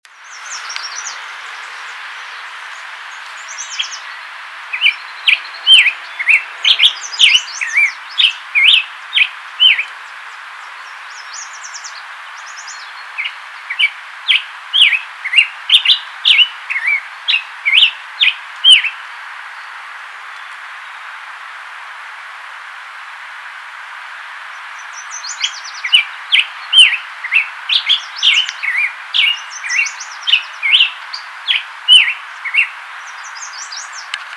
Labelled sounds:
Black-headed Grosbeak (Pheucticus melanocephalus)
- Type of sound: song
- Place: Vanport Wetlands, North Porthland, Multnomah County, Oregon, United States
- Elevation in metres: 0
- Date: 2019-06-02 11:47